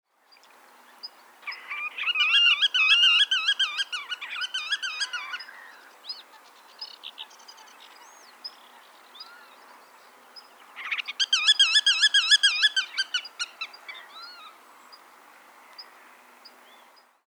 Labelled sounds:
Black-tailed Godwit (Limosa limosa)
- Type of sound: song
- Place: De Blankaart, Diksmuide, West-Vlaanderen, Belgium
- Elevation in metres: 0
- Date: 2019-04-29